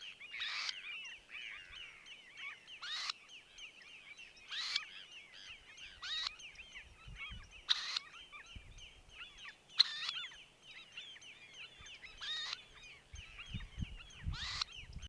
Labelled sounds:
Red-necked Phalarope (Phalaropus lobatus)
- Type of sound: alarm call